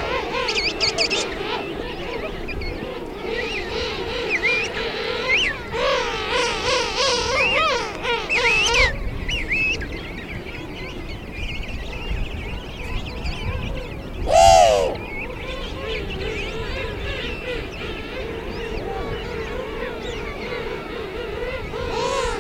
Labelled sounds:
King Penguin (Aptenodytes patagonicus)